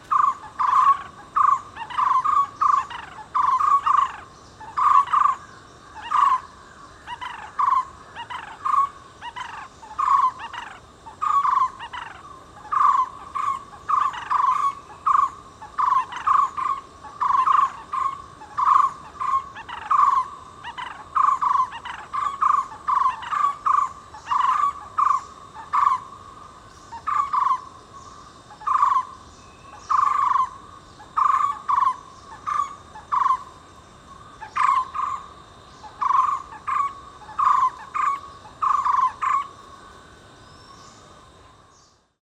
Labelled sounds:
White-cheeked Barbet (Psilopogon viridis)
- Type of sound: song